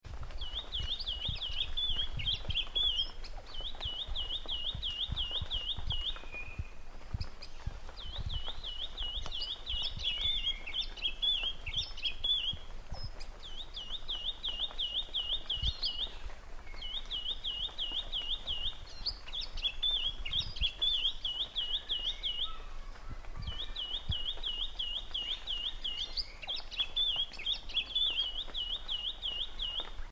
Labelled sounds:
Olivaceous Greenlet (Hylophilus olivaceus)
- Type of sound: call, song
- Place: Villa Rica area, Pasco (Hacienda Carmen), Peru
- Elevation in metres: 1500
- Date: 2008-05-05 07:00